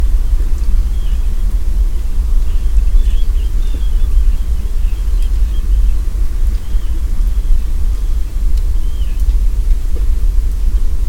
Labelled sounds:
Arctic Tern (Sterna paradisaea)
- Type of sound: nocturnal flight call
- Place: Great Britain, North Yorkshire, England, United Kingdom
- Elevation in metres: 30
- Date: 2021-05-04 02:00